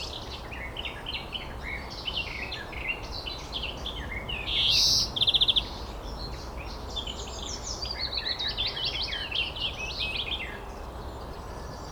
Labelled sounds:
European Greenfinch (Chloris chloris)